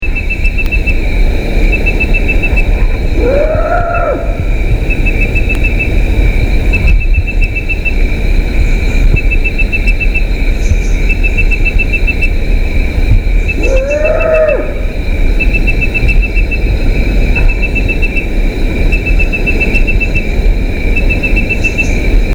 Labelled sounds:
Black-banded Owl (Strix huhula)
- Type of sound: call
- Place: Parque Provincial Cruce Caballero, Argentina
- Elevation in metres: 650
- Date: 2010-11-09 21:30